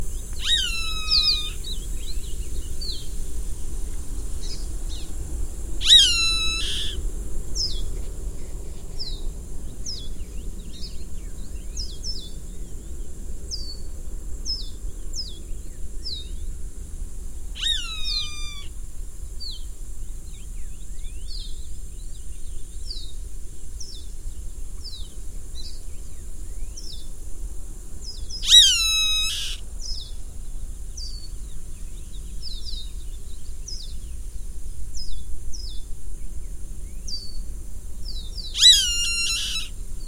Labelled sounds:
Roadside Hawk (Rupornis magnirostris)
- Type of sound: flight call, song
- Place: Minatitlan, refineria de SAnta Alejandrina, Veracruz, Mexico
- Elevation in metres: 40
- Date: 2013-08-19 10:30
- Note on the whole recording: bird perched in a tree and calling